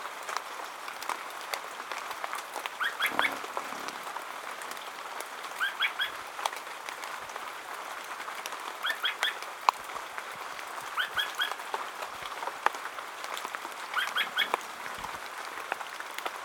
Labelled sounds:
Blackish Tapaculo (Scytalopus latrans)
- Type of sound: call